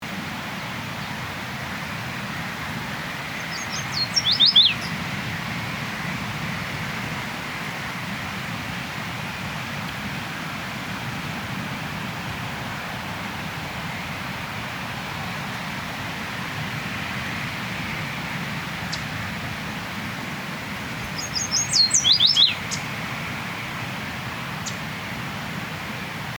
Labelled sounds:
Mangrove Warbler (Setophaga petechia)
- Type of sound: song
- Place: Ayampe River Delta, Manabí, Ecuador
- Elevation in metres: 0
- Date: 2017-11-27 08:30